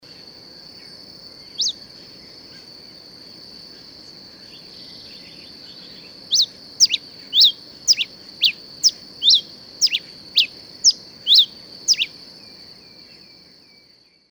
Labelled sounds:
Red Pileated Finch (Coryphospingus cucullatus)
- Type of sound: call, song
- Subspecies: rubescens
- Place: Iguazu National Park, Misiones, Argentina
- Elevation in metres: 175
- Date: 2002-11-19 06:12
- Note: Parkland near the falls. Male singing in a small tree in an open area